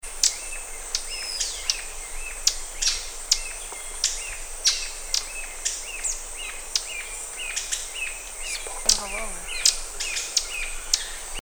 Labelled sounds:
Grey-breasted Sabrewing (Campylopterus largipennis)
- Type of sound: canto de voo
- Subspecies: aequatorialis
- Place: Mata do Polo - MD, Porto Velho-RO, Rondônia, Brazil
- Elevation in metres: 120
- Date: 2015-10-28 08:55